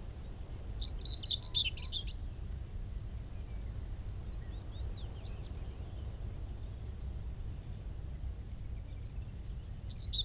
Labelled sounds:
Common Whitethroat (Curruca communis)